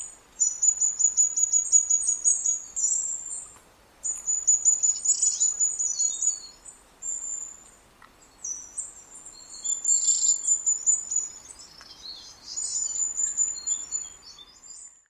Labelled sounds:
Long-tailed Tit (Aegithalos caudatus)